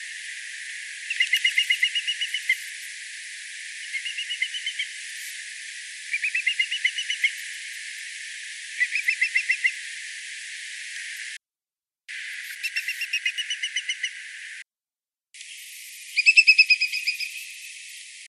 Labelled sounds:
Eurasian Whimbrel (Numenius phaeopus)
- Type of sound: call
- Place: Bajo Bidasoa (near Irun), Gipuzkoa, Basque Country, Spain
- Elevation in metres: 0
- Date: 2013-12-10 13:00
- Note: In the bay in low tide 3 different recordings